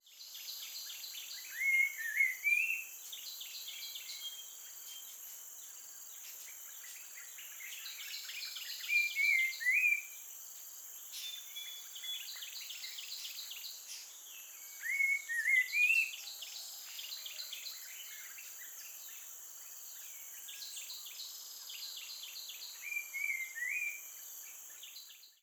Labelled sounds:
Abbott's Babbler (Malacocincla abbotti)
- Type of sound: song
- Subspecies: olivacea
- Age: adult
- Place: Johor Bahru District (near Johor Bahru), Johor, Malaysia
- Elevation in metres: 0
- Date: 2023-05-13 09:00